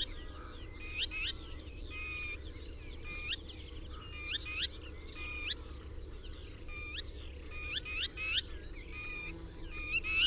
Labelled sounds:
Common Whitethroat (Curruca communis)
- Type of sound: call